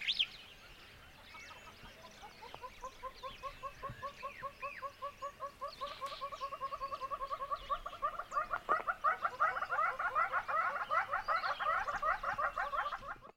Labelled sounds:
Northern Red-billed Hornbill (Tockus erythrorhynchus)
- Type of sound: song